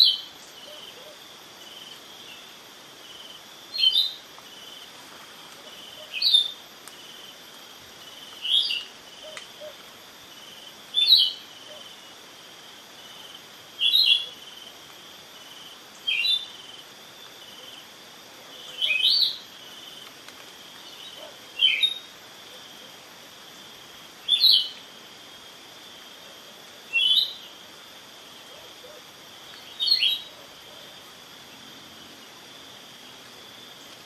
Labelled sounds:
Andean Solitaire (Myadestes ralloides)
- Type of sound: song